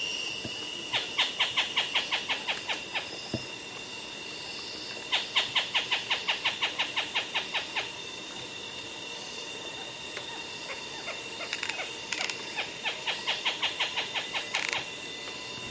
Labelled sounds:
Philippine Trogon (Harpactes ardens)
- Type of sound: call
- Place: PICOP, Bislig, Mindanao, Philippines
- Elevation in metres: 160
- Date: 2016-05-31 13:30